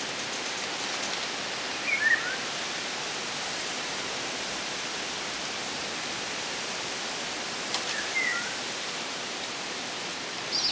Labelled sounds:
Eurasian Golden Oriole (Oriolus oriolus)
- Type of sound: song